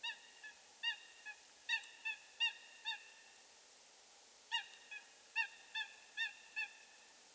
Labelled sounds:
Eurasian Coot (Fulica atra)
- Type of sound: nocturnal flight call
- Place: Nyköping Municipality, Södermanlands län, Sweden
- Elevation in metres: 30
- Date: 2023-04-08 22:17